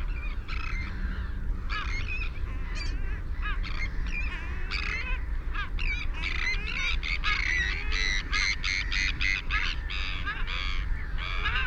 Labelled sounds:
Sandwich Tern (Thalasseus sandvicensis)